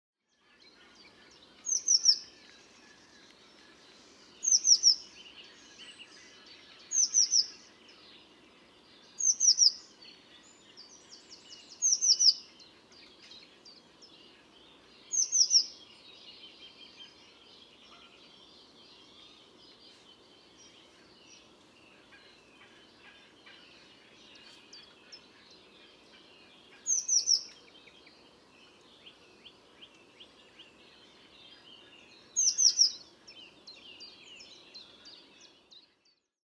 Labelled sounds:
Eurasian Blue Tit (Cyanistes caeruleus)
- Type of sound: call
- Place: Mechels Broek, Mechelen, Antwerpen, Belgium
- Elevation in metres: 0
- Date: 2020-04-16 09:30